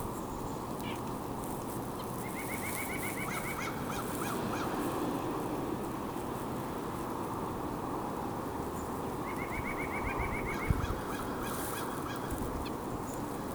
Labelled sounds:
White-breasted Nuthatch (Sitta carolinensis)